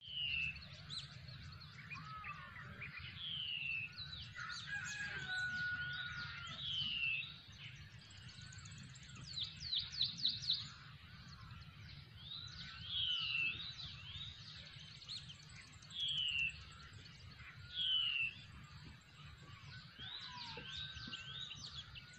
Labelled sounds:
Golden-breasted Bunting (Emberiza flaviventris)
- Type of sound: call
- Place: Mandegee farm, oloitoktok, Kenya
- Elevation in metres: 1500
- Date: 2021-12-12 6:42
- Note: the drawn out call from a male calling on a fence